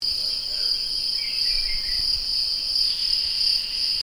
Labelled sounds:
Grey-chested Babbler (Kakamega poliothorax)
- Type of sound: call
- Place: Woteva Forest, Cameroon
- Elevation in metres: 1450
- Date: 2018-02-14 08:00
- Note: Calling from the understorey of submontane forest